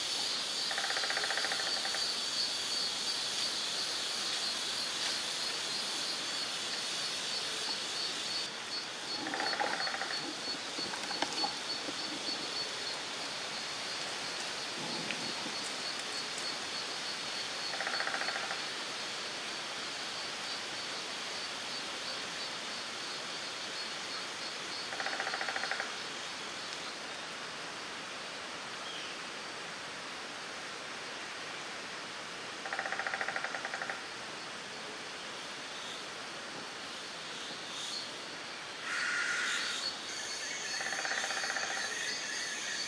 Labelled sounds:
Golden-green Woodpecker (Piculus chrysochloros)